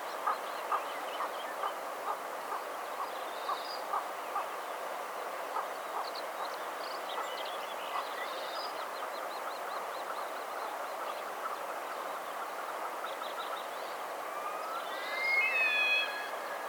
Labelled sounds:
Altai Snowcock (Tetraogallus altaicus)